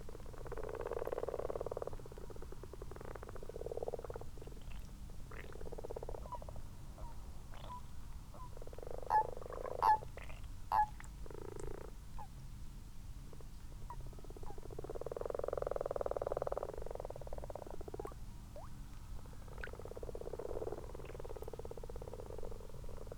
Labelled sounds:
Common Frog (Rana temporaria)
- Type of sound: advertisement call